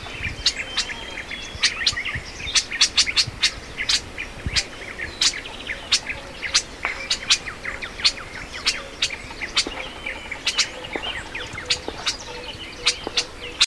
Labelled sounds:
Holub's Golden Weaver (Ploceus xanthops)
- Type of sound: call